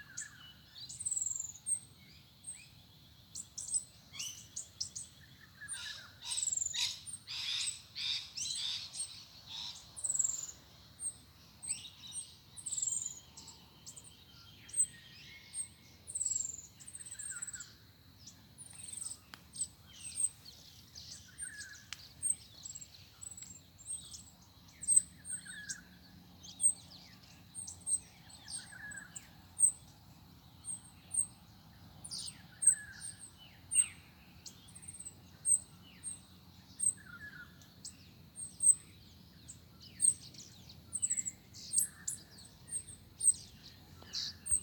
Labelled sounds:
Superb Fairywren (Malurus cyaneus)
- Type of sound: call